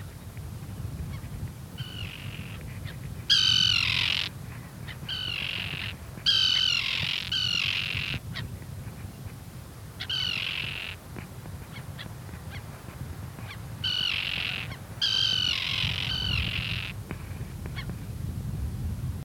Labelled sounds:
Arctic Tern (Sterna paradisaea)
- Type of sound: call